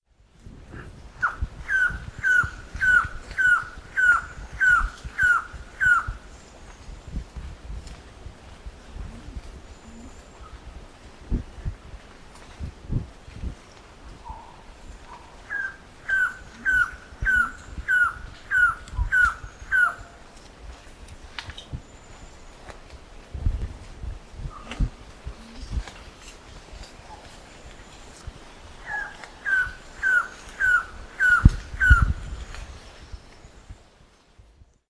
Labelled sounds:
Red-headed Trogon (Harpactes erythrocephalus)
- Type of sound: song
- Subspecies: chaseni
- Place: Fraser's Hill, Pahang, Malaysia
- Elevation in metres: 1300
- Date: 2013-02-12 08:30